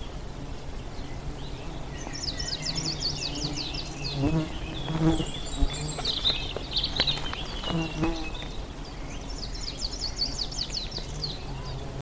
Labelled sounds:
Greenish Warbler (Phylloscopus trochiloides)
- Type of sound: song